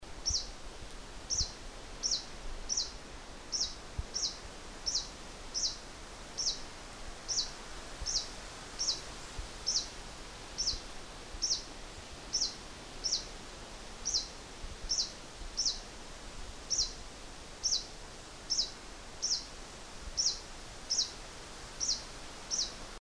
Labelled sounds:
Greenish Warbler (Phylloscopus trochiloides)
- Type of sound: call
- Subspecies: viridanus
- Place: Landsort, Nynäshamn Municipality, Stockholms län, Sweden
- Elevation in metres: 10
- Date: 2020-07-11 16:00